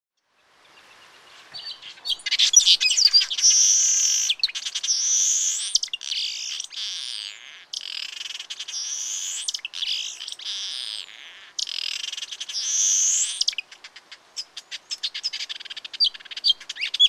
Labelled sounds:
Village Weaver (Ploceus cucullatus)
- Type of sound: song
- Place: Tujering, Gambia
- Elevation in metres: 20
- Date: 2018-06-19 16:00